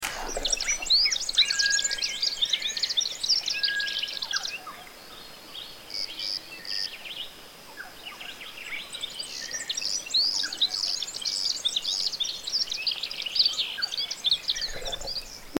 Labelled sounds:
Cape Canary (Serinus canicollis)
- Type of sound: song
- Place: Marutswa Forest, Bulwer, KwaZulu-Natal, South Africa
- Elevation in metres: 1500
- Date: 2018-12-26 06:17